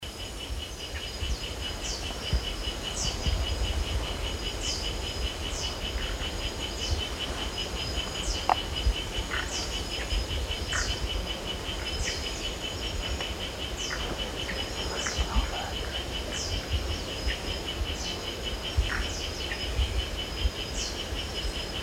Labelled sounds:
Black-tipped Cotinga (Carpodectes hopkei)
- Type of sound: call
- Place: Esmeraldas: Río Canandé/Río de Graci: 3 km N Puerto Nuevo, Ecuador
- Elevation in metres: 400
- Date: 2003-03-23 07:45
- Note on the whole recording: Single female-plumaged bird in treetop. This recording was published on the Krabbe & Nilsson 2003 DVD. Paul Coopmans thought I had recorded some other species (Cacicus cela?) in the same direction, and would not admit the recording on the Moore series. However, the last half of the recording is so similar to the Colombian recording just uploaded, that it seems I was right after all, at least about the second half of the recording. Ref.: B 312-318, 323-333